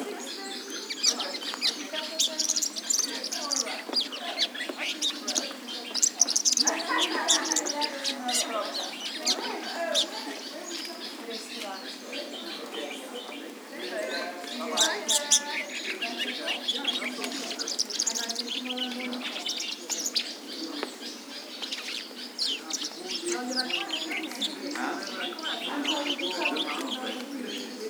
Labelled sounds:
Eastern Double-collared Sunbird (Cinnyris mediocris)
- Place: Karatu, Karatu, Manyara Region, Tanzania
- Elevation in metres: 1600
- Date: 2023-04-28 14:00